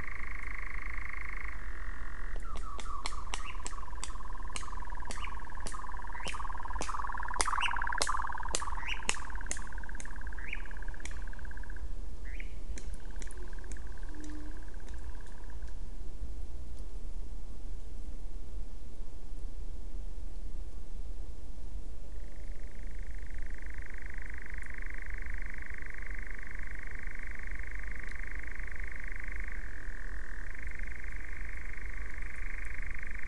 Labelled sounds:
European Nightjar (Caprimulgus europaeus)